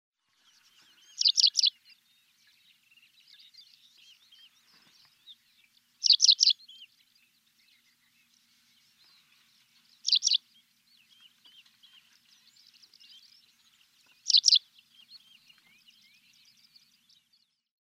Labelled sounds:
African Pipit (Anthus cinnamomeus)
- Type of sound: song
- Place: Engikaret Lark plains, Arusha, Tanzania
- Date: 2019-10-30 07:30